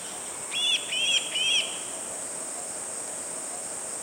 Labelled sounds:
Bar-bellied Cuckooshrike (Coracina striata)
- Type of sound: flight call
- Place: Pagbilao, Quezon, Calabarzon, Philippines
- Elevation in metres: 170
- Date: 1985-04-16 06:40
- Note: One flying over